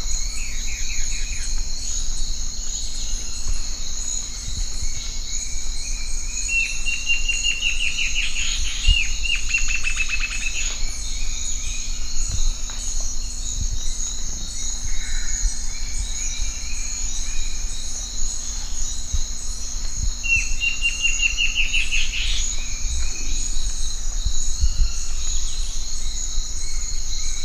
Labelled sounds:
Rondonia Warbling Antbird (Hypocnemis ochrogyna)
- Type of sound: song